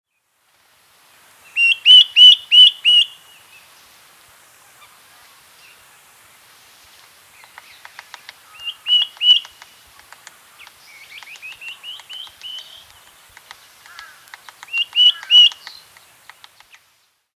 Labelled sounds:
Common Woodshrike (Tephrodornis pondicerianus)
- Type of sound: call
- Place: Keoladeo National Park, Rajasthan, India
- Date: 1996-11-29